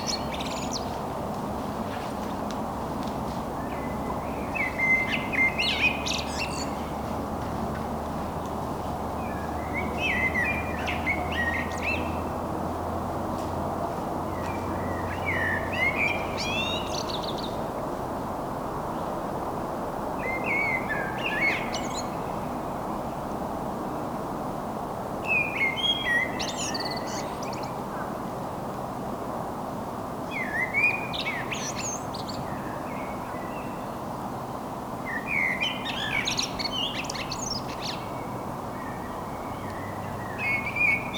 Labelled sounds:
Common Blackbird (Turdus merula)
- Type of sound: song